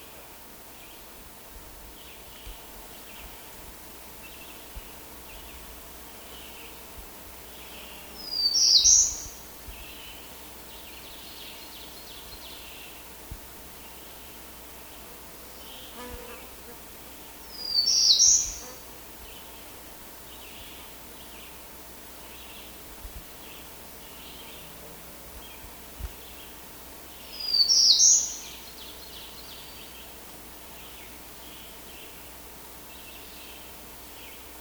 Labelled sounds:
Black-throated Blue Warbler (Setophaga caerulescens)
- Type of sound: song